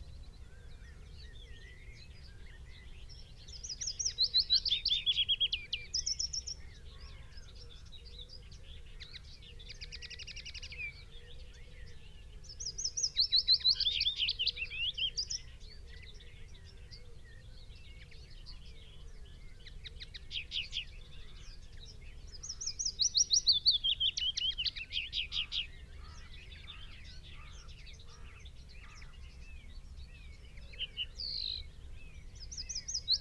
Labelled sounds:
Willow Warbler (Phylloscopus trochilus)
- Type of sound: song